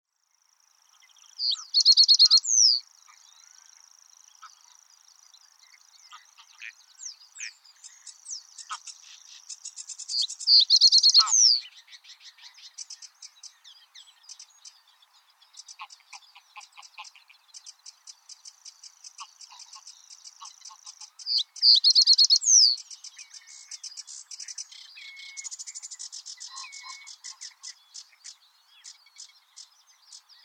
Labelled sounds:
Common Reed Bunting (Emberiza schoeniclus)
- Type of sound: song
- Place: Buytenpark west, Zoetermeer, ZH, Netherlands
- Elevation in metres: -4
- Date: 2014-04-16 07:00